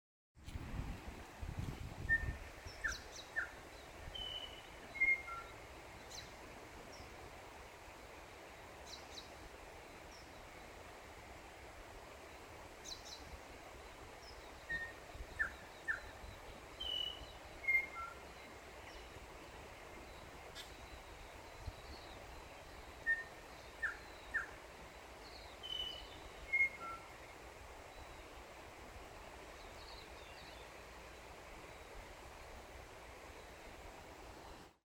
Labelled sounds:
New Zealand Bellbird (Anthornis melanura)
- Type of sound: call
- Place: Dundas St, 118 (near Dunedin), Dunedin City, Otago, New Zealand
- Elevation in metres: 20
- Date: 2018-06-30 08:15
- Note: Male greeting the sunrise, perched high in tree, urban environment. Slight noise reduction applied